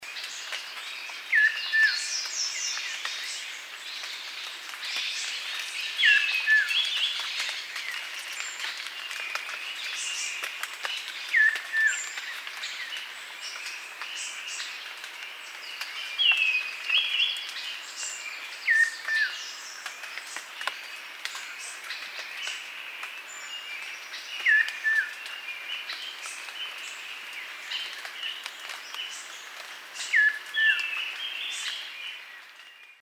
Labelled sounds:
Large-headed Flatbill (Ramphotrigon megacephalum)
- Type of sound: song
- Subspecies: megacephalum
- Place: Parque do Zizo, Sao Paulo state, Brazil
- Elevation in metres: 650
- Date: 2006-11-10 05:55
- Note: Humid forest. In bamboo